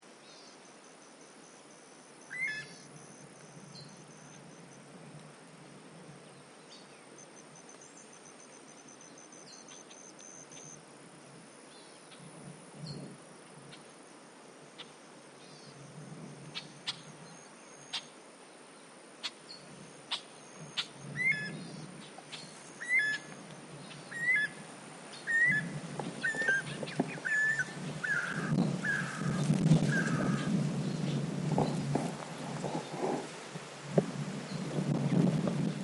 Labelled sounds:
Guira Cuckoo (Guira guira)
- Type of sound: song
- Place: Pantanal Wildlife Center, MT, Brazil
- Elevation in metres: 110
- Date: 2011-09-01 08:52
- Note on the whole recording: Extended cut of typical, natural song from ~25m. Noise below 100 Hz filtered. Brief pause included. Habitat is tropical deciduous woodland in dry season